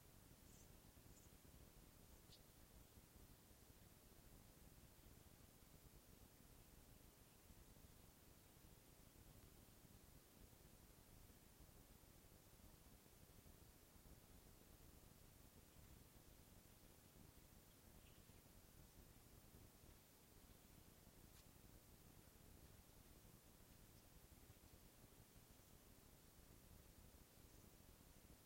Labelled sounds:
Speckle-fronted Weaver (Sporopipes frontalis)
- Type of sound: call
- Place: Mara Siria Camp, Mara Triangle, Kenya
- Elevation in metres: 1800
- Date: 2014-10-26 09:00